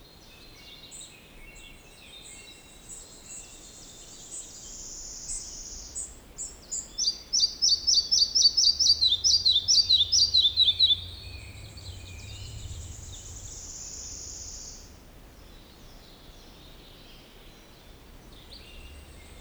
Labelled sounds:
Red-breasted Flycatcher (Ficedula parva)
- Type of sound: song